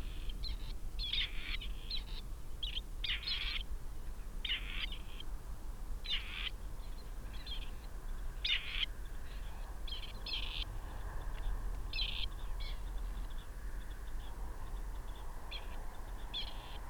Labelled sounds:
Grey Partridge (Perdix perdix)